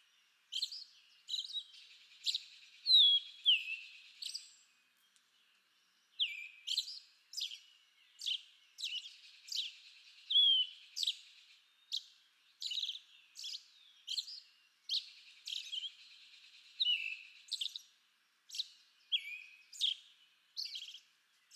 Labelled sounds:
American Robin (Turdus migratorius)
- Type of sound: song